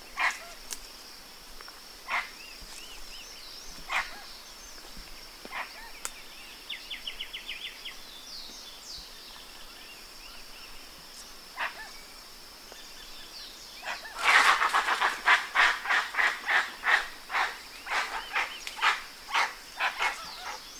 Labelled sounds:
Dusky-legged Guan (Penelope obscura)
- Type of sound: song